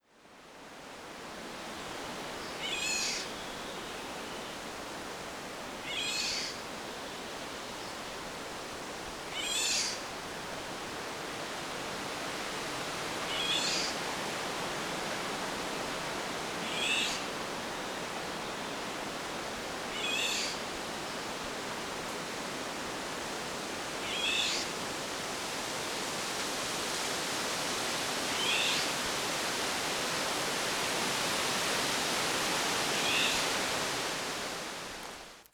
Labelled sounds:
Eurasian Golden Oriole (Oriolus oriolus)
- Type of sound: call
- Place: Ludwigsburg (near Vaihingen an der Enz), Stuttgart, Baden-Württemberg, Germany
- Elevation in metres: 280
- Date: 2017-06-23 15:06
- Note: Deciduous forest with a few Larch trees. Windy. High-pass filter 400 Hz 6 dB